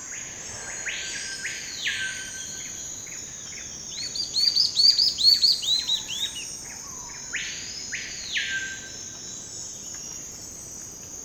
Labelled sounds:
Spot-backed Antbird (Hylophylax naevius)
- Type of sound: song